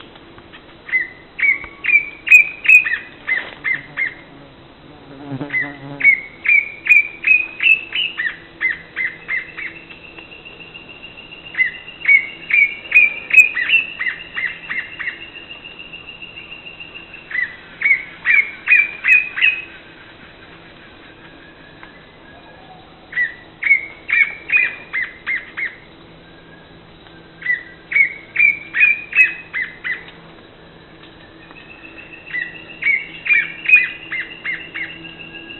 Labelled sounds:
Black Antbird (Cercomacroides serva)
- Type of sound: song
- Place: Posada Amazonas, Tambopata, Madre de Dios, Peru
- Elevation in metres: 220
- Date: 2018-10-13 06:00